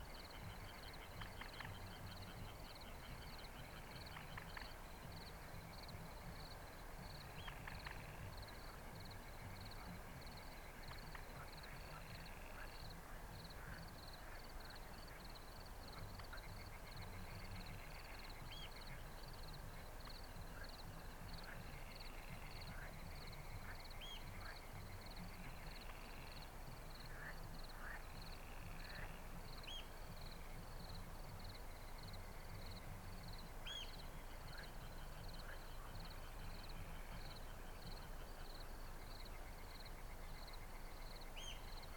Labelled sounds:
Eurasian Oystercatcher (Haematopus ostralegus)
- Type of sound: flight call
- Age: adult
- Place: Arrondissement d'Abbeville (near Saint-Quentin-en-Tourmont), Somme, Hauts-de-France, France
- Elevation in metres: 10
- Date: 2021-06-13 01:03